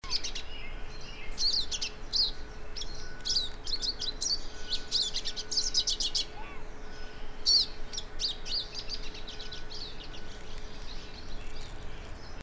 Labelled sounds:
Pine Siskin (Spinus pinus)
- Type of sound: song
- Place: Swan Lake, Victoria, Vancouver Island, BC, Canada
- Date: 2013-05-01 09:02